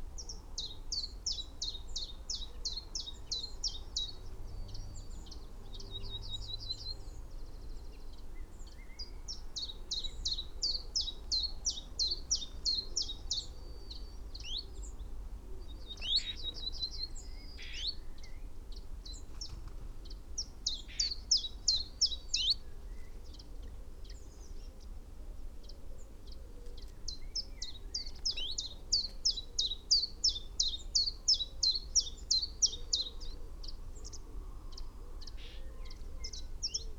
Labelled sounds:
Common Chiffchaff (Phylloscopus collybita)